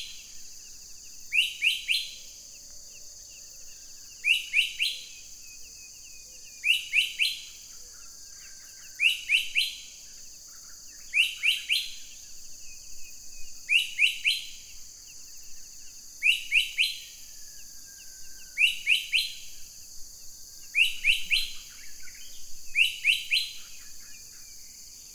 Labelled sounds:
Dusky Long-tailed Cuckoo (Cercococcyx mechowi)
- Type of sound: song